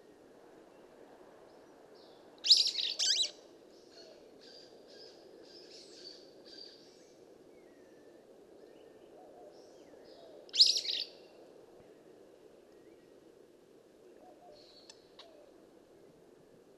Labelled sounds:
Sulphur-bellied Flycatcher (Myiodynastes luteiventris)
- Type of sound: call